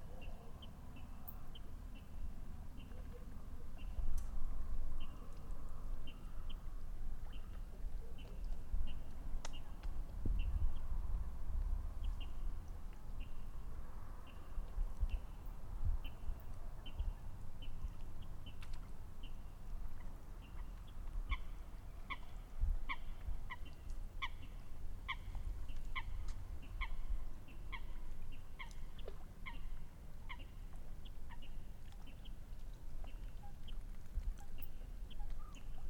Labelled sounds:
Water Rail (Rallus aquaticus)